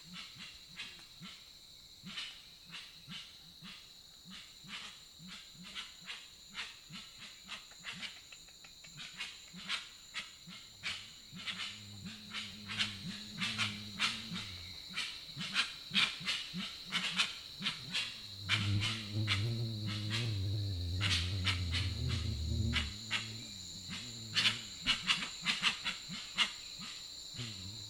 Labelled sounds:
Grey-winged Trumpeter (Psophia crepitans)